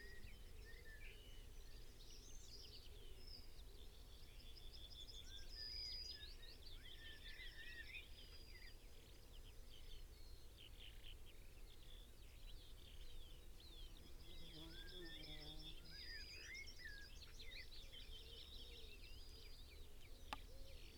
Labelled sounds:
Yellowhammer (Emberiza citrinella)
- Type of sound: song